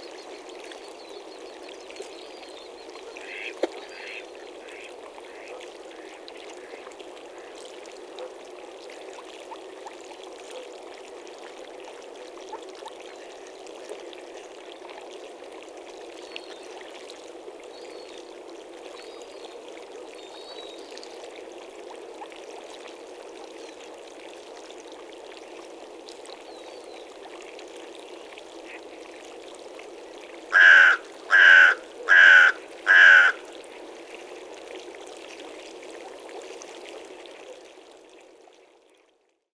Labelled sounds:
Hooded Crow (Corvus cornix)
- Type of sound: call